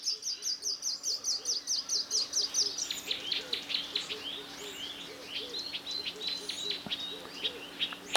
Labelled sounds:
Burnt-necked Eremomela (Eremomela usticollis)
- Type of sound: song
- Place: Siavonga, Southern, Zambia
- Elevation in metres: 380
- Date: 2015-05-22 07:00
- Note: A short series of notes given by a single bird from within a bird party